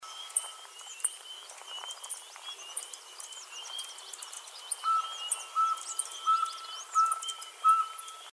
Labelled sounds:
Violet-throated Starfrontlet (Coeligena violifer)
- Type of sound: call
- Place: Cañadon, Cochabamba dept., Bolivia
- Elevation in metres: 3100
- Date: 2001-09-11 09:00